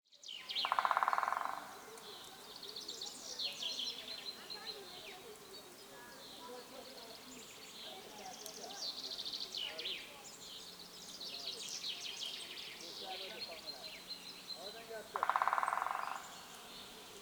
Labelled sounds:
Great Spotted Woodpecker (Dendrocopos major)
- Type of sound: drumming
- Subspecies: poelzami
- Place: Darkesh, Maneh Va Samalqan, North Khorasan Province, Iran
- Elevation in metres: 1800
- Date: 2022-04-29 15:45